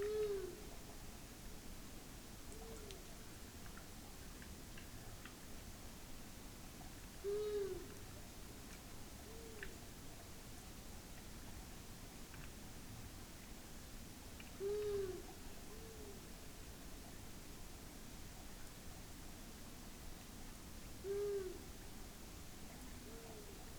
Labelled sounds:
Long-eared Owl (Asio otus)
- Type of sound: song